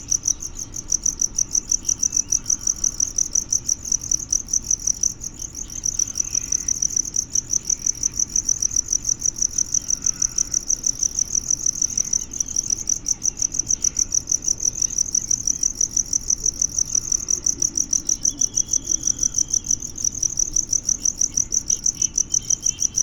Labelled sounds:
Indian House Cricket (Gryllodes sigillatus)